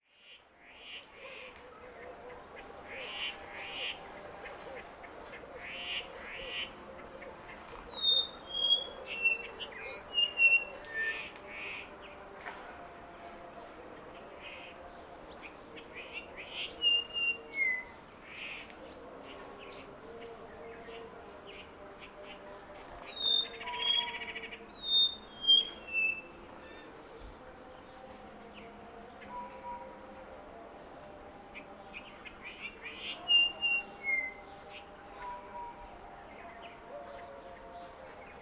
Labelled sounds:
Brown-throated Wattle-eye (Platysteira cyanea)
- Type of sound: call, song
- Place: Negash Lodge, Ethiopia
- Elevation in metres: 2000
- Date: 2019-04-04 07:00
- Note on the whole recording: Growling calls and piping song from two birds in understory of dense shrubbery of lodge garden. Two birds foraging and intermittently vocalising. Same individuals as featured in XC474278